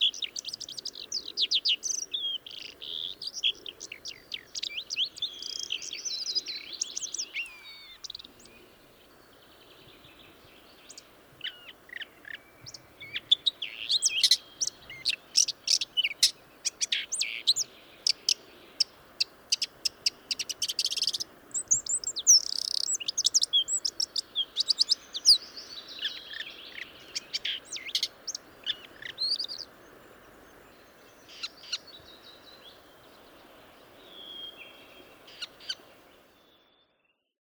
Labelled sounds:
Red-backed Shrike (Lanius collurio)